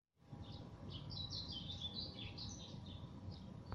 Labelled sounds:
Common Whitethroat (Curruca communis)
- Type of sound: song
- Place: Novosibirsk, gorod Novosibirsk, Novosibirskaya oblast, Russian Federation
- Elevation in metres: 90
- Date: 2017-06-19 05:30
- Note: The bird repeated this sound every 7 second